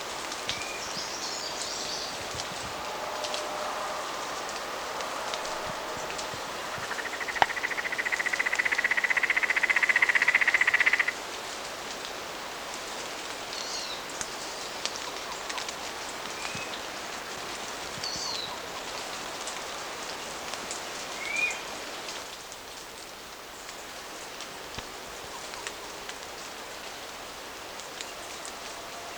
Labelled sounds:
Red-fronted Coua (Coua reynaudii)
- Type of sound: call, song
- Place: Ranomafana National Park, Madagascar
- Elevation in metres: 950
- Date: 1993-10-21
- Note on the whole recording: Previously published on AVoCet as AV10325. Certainty: 100%. ID determined by: seen well. Response to playback. GPS: Google Earth